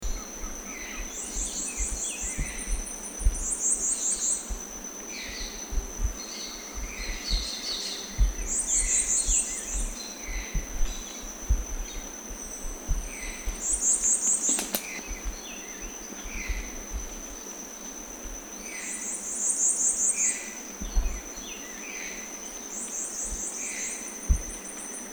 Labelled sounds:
Temminck's Seedeater (Sporophila falcirostris)
- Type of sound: song
- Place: Taquara - Belmonte, Bahia, Brazil
- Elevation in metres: 220
- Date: 2012-10-23 07:00
- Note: FNJV 30027 - Casa da Floresta